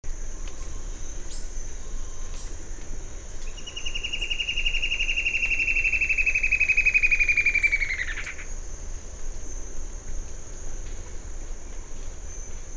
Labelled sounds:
White-browed Antbird (Myrmoborus leucophrys)
- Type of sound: song
- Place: Cristalino Jungle Lodge, MT, Brazil
- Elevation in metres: 260
- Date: 2003-04-04 07:19
- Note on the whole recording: terra firme forest - pair